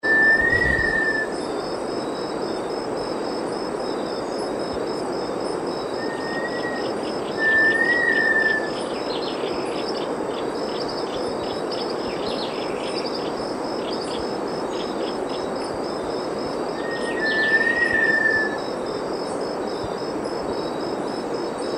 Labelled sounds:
Little Tinamou (Crypturellus soui)
- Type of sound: song
- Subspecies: nigriceps
- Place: Macas, Ecuador
- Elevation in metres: 978
- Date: 2009-01-15 06:50